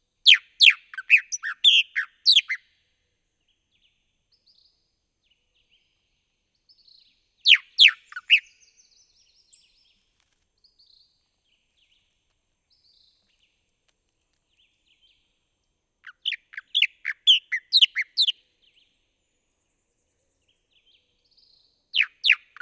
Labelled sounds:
Bahama Mockingbird (Mimus gundlachii)
- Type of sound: song